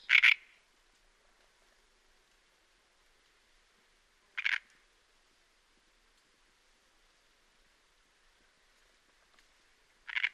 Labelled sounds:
Great Reed Warbler (Acrocephalus arundinaceus)
- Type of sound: song